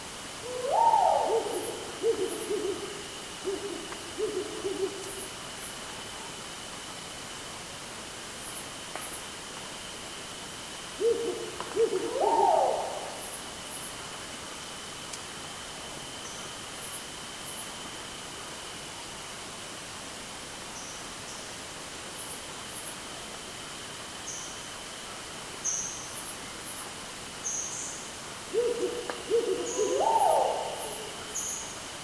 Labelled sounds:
African Wood Owl (Strix woodfordii)
- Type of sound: call